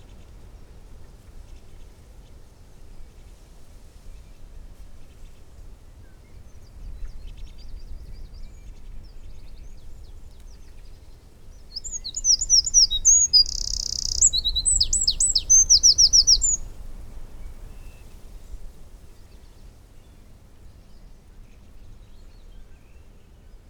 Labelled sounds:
Eurasian Wren (Troglodytes troglodytes)